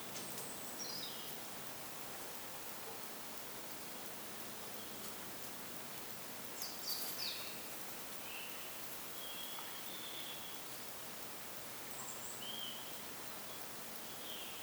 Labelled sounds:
Common Blackbird (Turdus merula)
- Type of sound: alarm call